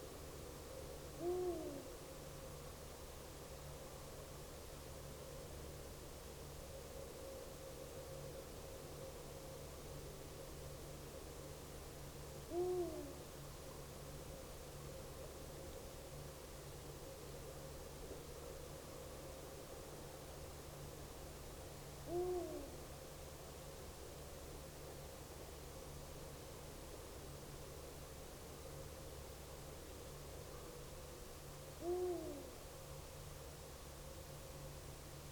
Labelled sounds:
Eurasian Eagle-Owl (Bubo bubo)
- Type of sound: song